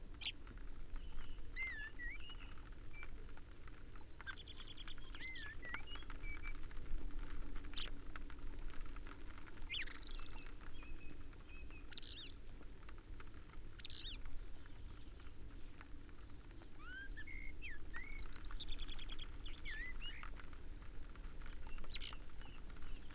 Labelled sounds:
Common Blackbird (Turdus merula)
- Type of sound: call, song, subsong
- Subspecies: merula
- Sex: male
- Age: adult
- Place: Ryedale District, (near Helperthorpe), North Yorkshire, England, United Kingdom
- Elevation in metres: 90
- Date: 2020-03-30 07:16
- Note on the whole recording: Blackbird song ... dpa 4060s in parabolic to MixPre3 ... not filtered ... background noise ... rain